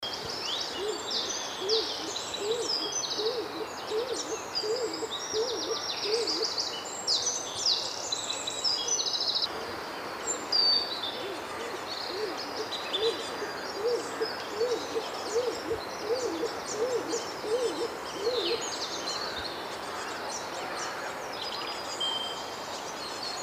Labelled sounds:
Stock Dove (Columba oenas)
- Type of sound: song
- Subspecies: oenas
- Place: Amstelpark, Buitenveldert, Amsterdam, Netherlands
- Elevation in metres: 0
- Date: 2010-04-17 8:58